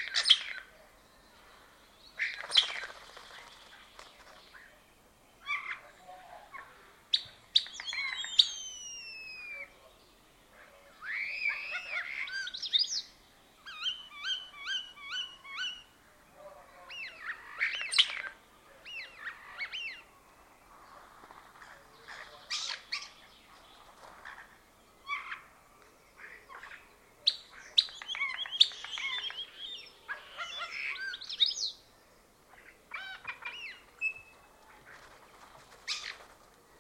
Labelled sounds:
Common Starling (Sturnus vulgaris)
- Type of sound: song